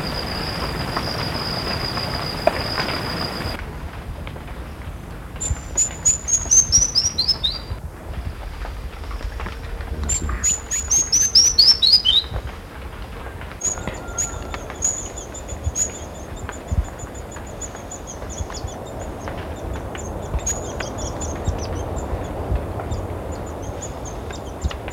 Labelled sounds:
Rufous Fantail (Rhipidura rufifrons)